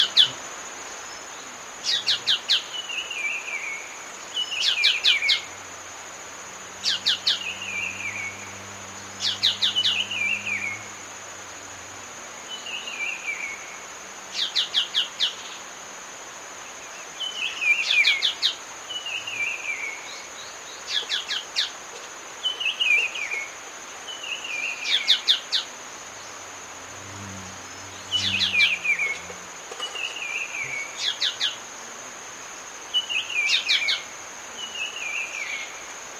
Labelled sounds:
Choco Tapaculo (Scytalopus chocoensis)